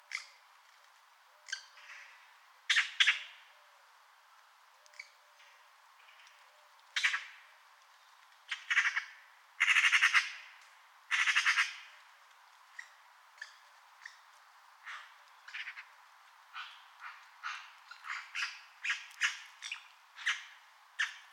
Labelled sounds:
Eurasian Magpie (Pica pica)
- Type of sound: call
- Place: Bernalda, Provincia di Matera, Basilicata, Italy
- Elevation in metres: 10
- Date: 2017-07-17 05:30
- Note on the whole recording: A conversation between Magpies, with unusual calls (at least to me). Recording filtered to remove some wind